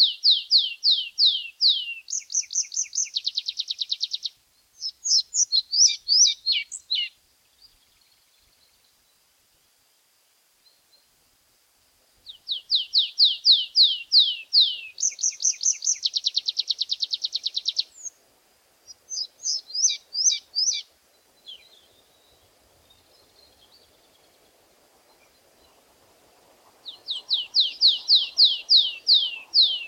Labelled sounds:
Semicollared Flycatcher (Ficedula semitorquata)
- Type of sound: song